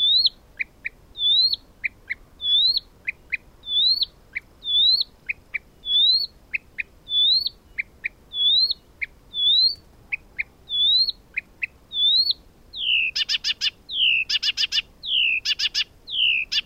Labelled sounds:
Blyth's Reed Warbler (Acrocephalus dumetorum)
- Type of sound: song